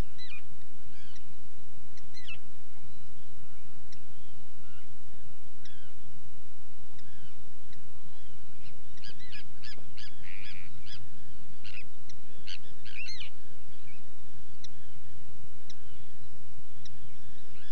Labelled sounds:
Common Tern (Sterna hirundo)
- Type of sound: flight call